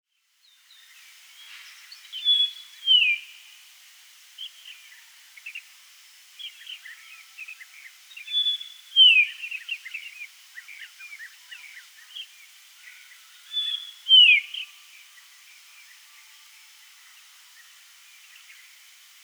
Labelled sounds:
Black-winged Cuckooshrike (Lalage melaschistos)
- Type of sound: song
- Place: Heilongtan Park, Lijiang, Yunnan, China
- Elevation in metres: 2400
- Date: 2021-07-09 08:30